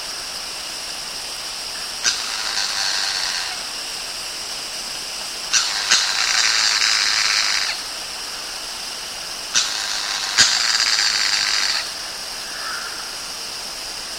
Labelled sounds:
Whitehead's Broadbill (Calyptomena whiteheadi)
- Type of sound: song